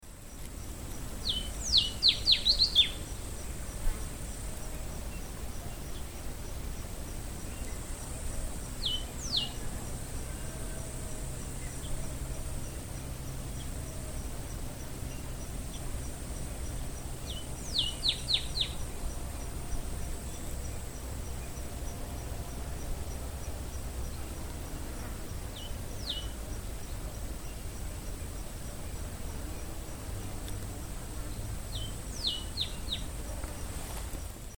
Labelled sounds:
Striped Pipit (Anthus lineiventris)
- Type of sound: song
- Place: Christon Bank, Harare, Zimbabwe
- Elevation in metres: 1380
- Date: 2012-10-26 17:00
- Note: Same bird as XC112059